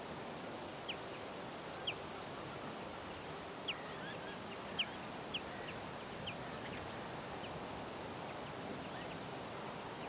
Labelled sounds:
Hawfinch (Coccothraustes coccothraustes)
- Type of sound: flight call
- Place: Essen, Antwerpen, Vlaanderen, Belgium
- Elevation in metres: 30
- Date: 2018-10-14 00:00